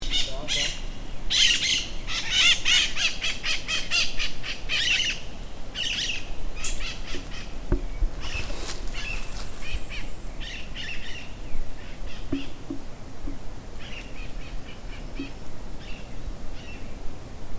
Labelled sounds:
Scarlet-fronted Parakeet (Psittacara wagleri)
- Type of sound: flight call
- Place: Sabanalarga, Antioquia, Colombia
- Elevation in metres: 1000
- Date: 2017-06-15 16:30
- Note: Probably same flock that I saw in the morning, but not sure. In this case 7 individuals flying over a pasture and woodland. Recording distance was 10 meters